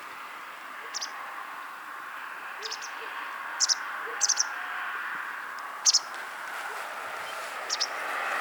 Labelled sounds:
White Wagtail (Motacilla alba)
- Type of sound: flight call
- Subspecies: yarrellii
- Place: Quilty (The Sea Wall), Clare, Clare, Ireland
- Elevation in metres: 0
- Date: 2015-08-17 11:18